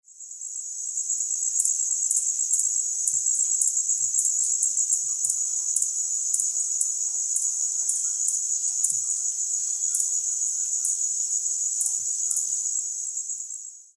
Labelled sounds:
White-necked Jacobin (Florisuga mellivora)
- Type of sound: call
- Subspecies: mellivora
- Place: Esmeraldas: La Pampa near Cayapas-Mataje Ecological Reserve, Ecuador
- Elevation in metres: 5
- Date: 1999-12-16